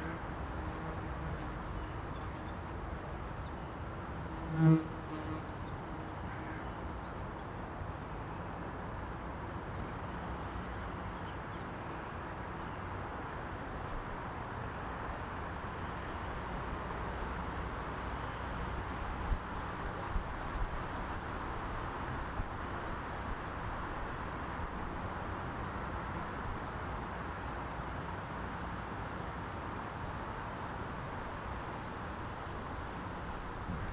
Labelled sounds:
Spotted Flycatcher (Muscicapa striata)
- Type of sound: song